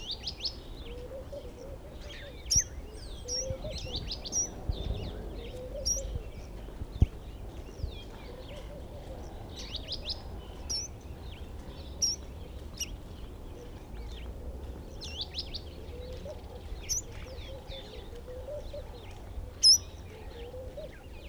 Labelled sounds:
Malachite Sunbird (Nectarinia famosa)
- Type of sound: call